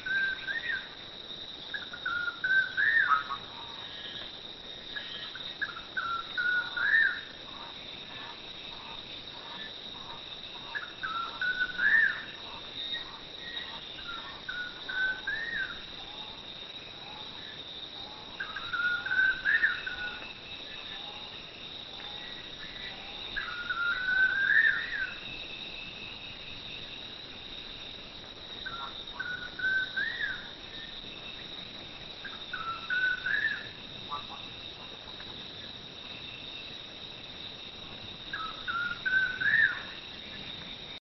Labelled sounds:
Choco Poorwill (Nyctiphrynus rosenbergi)
- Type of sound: song